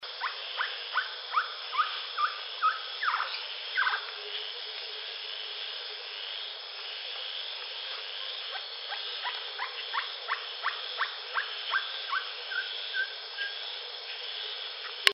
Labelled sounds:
Ferruginous Pygmy Owl (Glaucidium brasilianum)
- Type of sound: call
- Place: Finca San Jorge, Morelia/Caquetá, Colombia
- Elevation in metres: 240
- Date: 2021-07-09 19:30